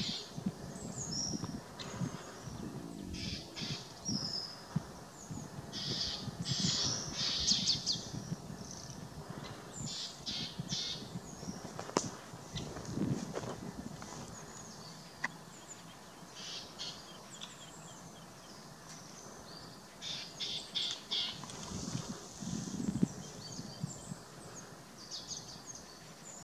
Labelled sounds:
Algerian Nuthatch (Sitta ledanti)